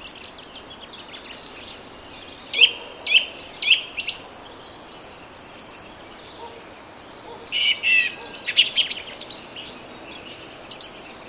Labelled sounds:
Song Thrush (Turdus philomelos)
- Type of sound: song